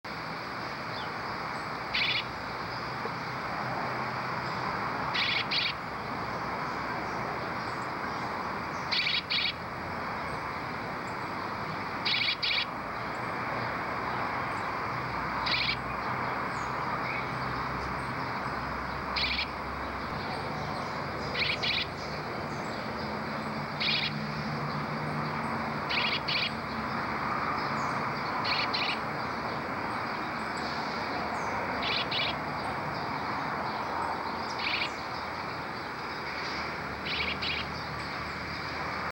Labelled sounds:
Green-chinned Euphonia (Euphonia chalybea)
- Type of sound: call
- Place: Figueiras - Pelotas, Rio Grande do Sul, Brazil
- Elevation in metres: 0
- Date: 2007-08-25 15:10
- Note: Small group visiting attractive fuits trees in the urban area